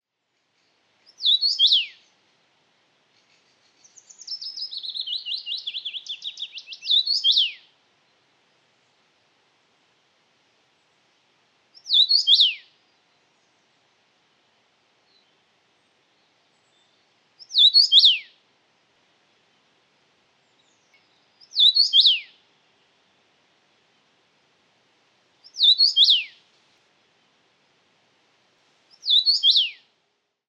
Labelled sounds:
Common Rosefinch (Carpodacus erythrinus)
- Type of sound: song
- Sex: male
- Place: Baggböle, Umeå, Västerbottens län, Sweden
- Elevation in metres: 10
- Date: 2023-05-30 07:00